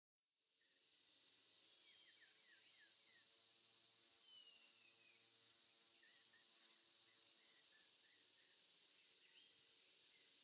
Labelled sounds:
Rufous-browed Flycatcher (Anthipes solitaris)
- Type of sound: song
- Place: Golfcourse area. Fraser's Hill (Bukit Fraser), Pahang, Malaysia
- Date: 2014-05-29 09:30